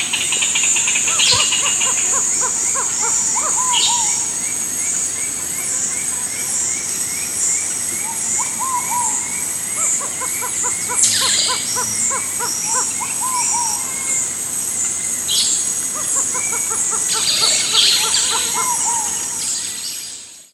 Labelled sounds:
Slaty-tailed Trogon (Trogon massena)
- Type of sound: male song